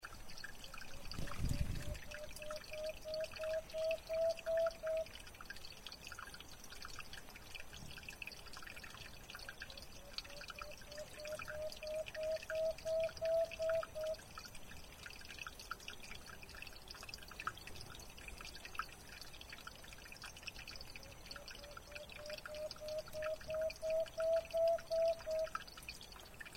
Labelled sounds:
Plain-backed Antpitta (Grallaria haplonota)
- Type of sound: song
- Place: Montezuma Peak Road, Pueblo Rico, Risaralda, W Andes - Tatama National Park, Colombia
- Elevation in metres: 1100
- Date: 2011-11-10 11:00